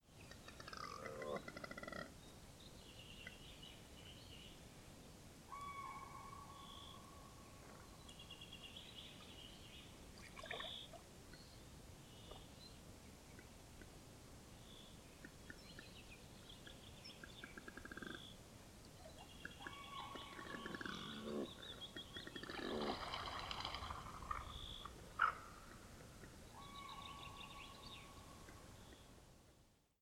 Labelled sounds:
Smew (Mergellus albellus)
- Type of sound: flight call, song
- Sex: male
- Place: Malå Municipality, Västerbottens län, Sweden
- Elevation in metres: 380
- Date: 2020-05-25 20:00
- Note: Captured during unattanded diurnal recording